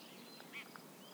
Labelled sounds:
Red-backed Shrike (Lanius collurio)
- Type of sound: call
- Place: Rougon, France
- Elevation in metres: 1000
- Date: 2023-06-24 08:30